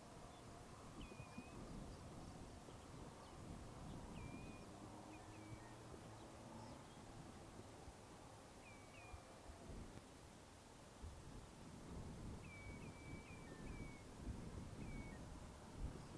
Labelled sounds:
Common Redshank (Tringa totanus)
- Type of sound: call